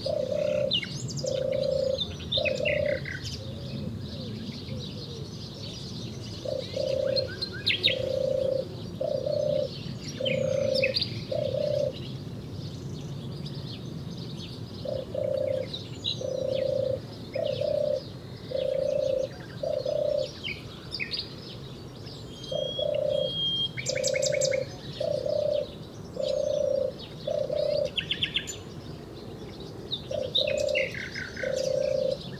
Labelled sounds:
European Turtle Dove (Streptopelia turtur)
- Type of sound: song